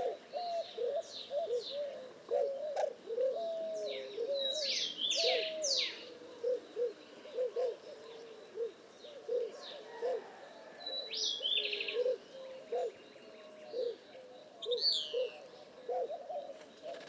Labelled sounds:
Russet-crowned Motmot (Momotus mexicanus)